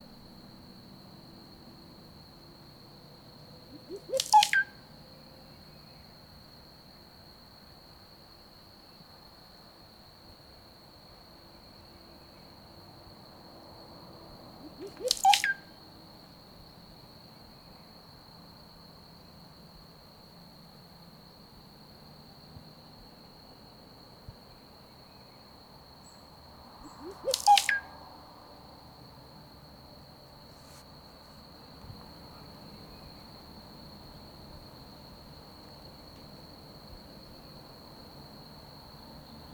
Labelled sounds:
Russet-backed Oropendola (Psarocolius angustifrons)
- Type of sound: song
- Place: Antioquia, Municipio de Yarumal, Vereda Corcovado, carretera entre el Alto de Ventanas y el Cedro, Finca Villa Nueva., Colombia
- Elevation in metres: 2100
- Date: 2013-04-26 07:00